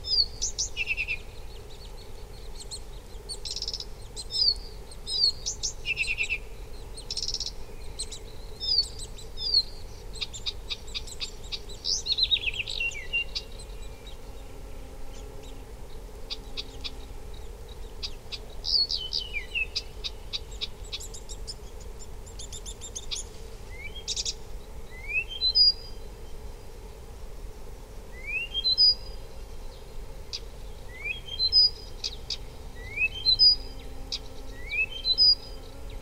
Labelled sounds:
Blyth's Reed Warbler (Acrocephalus dumetorum)